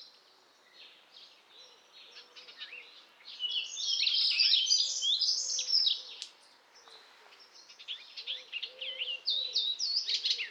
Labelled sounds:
Icterine Warbler (Hippolais icterina)
- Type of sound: song